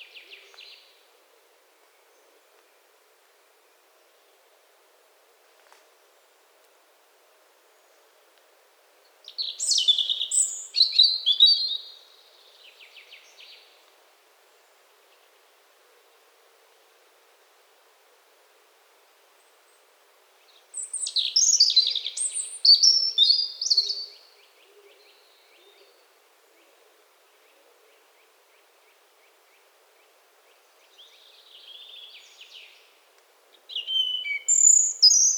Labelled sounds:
European Robin (Erithacus rubecula)
- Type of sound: song